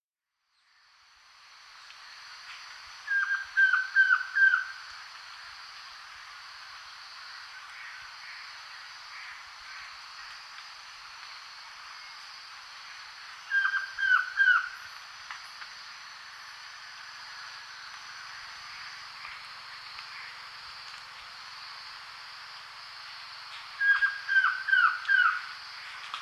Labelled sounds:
Collared Trogon (Trogon collaris)
- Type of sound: ID certainty 100%. (Archiv. tape 543 side A track 99 seq. A)